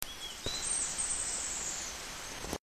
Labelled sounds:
Ashy-headed Tyrannulet (Phyllomyias cinereiceps)
- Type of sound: song
- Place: La Aurora, Galan, Yariguies, Santander, Colombia
- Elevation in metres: 2700